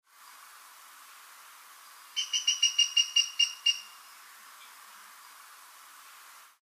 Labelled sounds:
Scale-crested Pygmy Tyrant (Lophotriccus pileatus)
- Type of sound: call
- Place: Reserva Las Tangaras, Mindo, Pichincha, Ecuador
- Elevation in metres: 1400
- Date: 2013-12-05 12:23